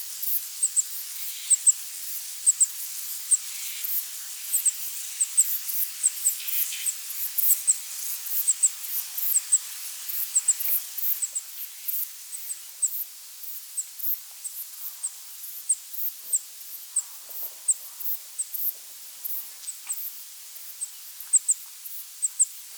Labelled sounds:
Rock Bunting (Emberiza cia)
- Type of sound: call